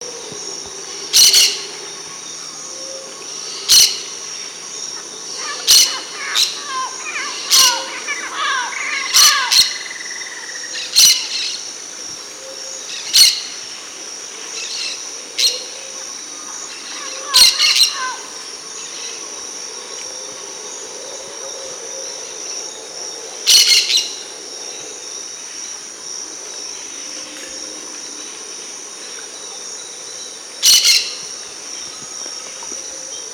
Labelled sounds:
Tui Parakeet (Brotogeris sanctithomae)
- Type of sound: call
- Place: Uarini, State of Amazonas, Brazil
- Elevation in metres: 40
- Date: 2018-04-04 07:30